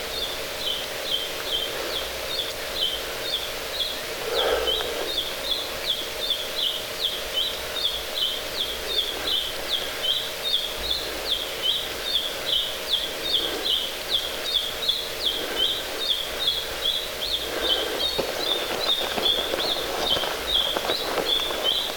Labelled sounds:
Mountain Thrush (Turdus plebejus)
- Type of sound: Song
- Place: Bajo Gloria, Genesis II Natural Area, Costa Rica
- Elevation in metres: 2300
- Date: 1992-03-25
- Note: Out of breath recordist in background